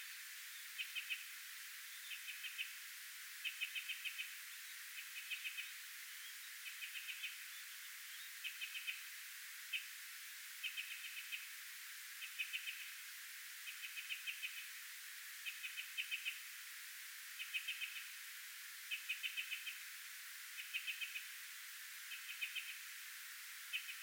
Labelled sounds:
Red Crossbill (Loxia curvirostra)
- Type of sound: call